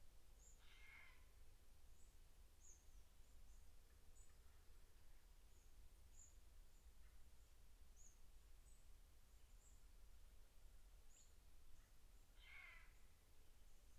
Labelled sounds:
Eurasian Jay (Garrulus glandarius)
- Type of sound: call
- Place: santa maría de trasierra, río guadiato, córdoba, andalucía, Spain
- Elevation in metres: 320
- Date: 2021-06-28 06:30
- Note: Hello everyone, Could this be an eagle? I am talking about the two calls from the recording. Thanks in advance